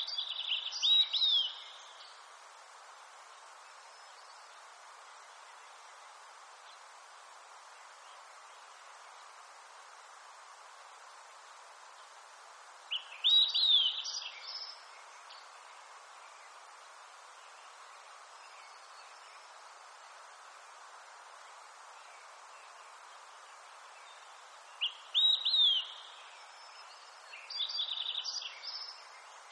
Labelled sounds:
Olive-sided Flycatcher (Contopus cooperi)
- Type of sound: song